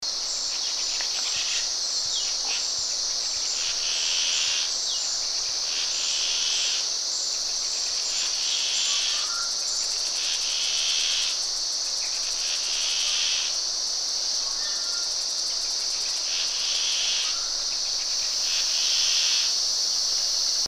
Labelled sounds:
Solomons Monarch (Symposiachrus barbatus)
- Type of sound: song
- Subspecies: barbatus
- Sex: male
- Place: c2km SW of Tiratonga, Isabel Province, Solomon Islands
- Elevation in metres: 680
- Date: 2015-09-24 07:46